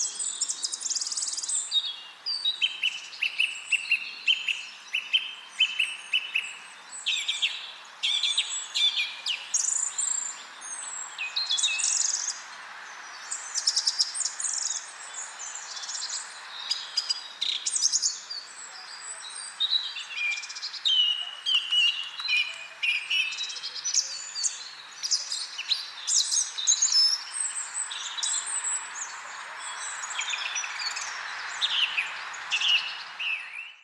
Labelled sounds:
Song Thrush (Turdus philomelos)
- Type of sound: song